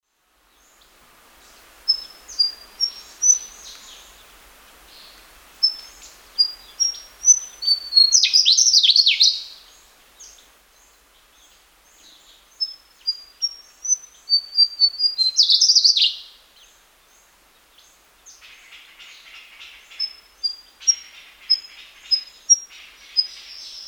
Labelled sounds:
Slaty-bellied Tesia (Tesia olivea)
- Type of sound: song
- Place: Upper Border Police Checkpoint, Doi Lang, Thailand
- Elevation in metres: 2000
- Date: 2014-12-27 15:45